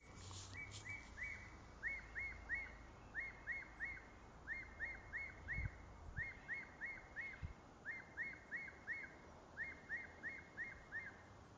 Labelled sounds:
Spotted Thick-knee (Burhinus capensis)
- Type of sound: call
- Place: Fleurdal, Bloemfontein, Free State, South Africa
- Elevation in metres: 1400
- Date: 2017-05-02 06:00
- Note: calling from park in townhouse complex